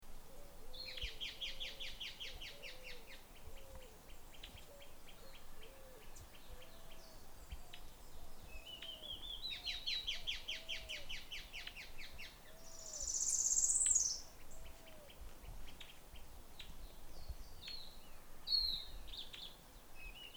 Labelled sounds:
Fuscous Flycatcher (Cnemotriccus fuscatus)
- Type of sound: song
- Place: Três Lagoas, Mato Grosso do Sul, Brazil
- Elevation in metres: 320
- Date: 2012-08-11 06:30
- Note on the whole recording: FNJV 29416 - Casa da Floresta